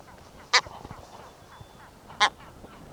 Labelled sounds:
Great Skua (Stercorarius skua)
- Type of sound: call, flight call
- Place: Eastern Region, Iceland
- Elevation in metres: 10
- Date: 2018-08-02 20:00